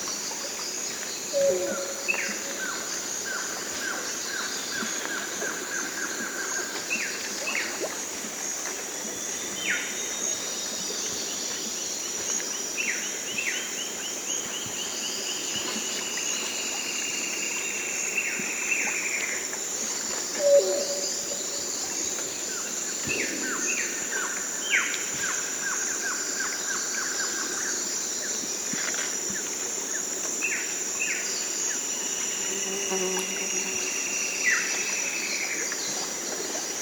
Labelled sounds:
Zigzag Heron (Zebrilus undulatus)
- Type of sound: song